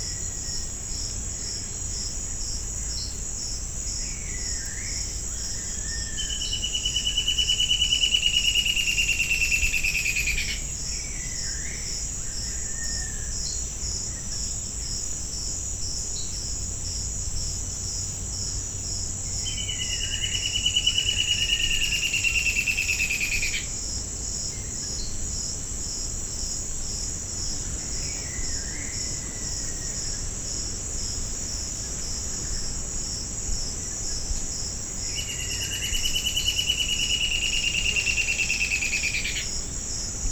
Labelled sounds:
White-browed Antbird (Myrmoborus leucophrys)
- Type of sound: song